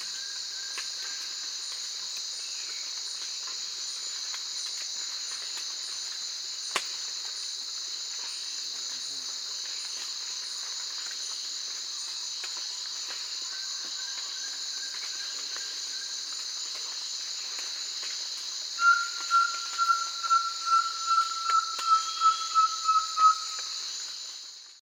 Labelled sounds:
Rusty-belted Tapaculo (Liosceles thoracicus)
- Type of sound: Song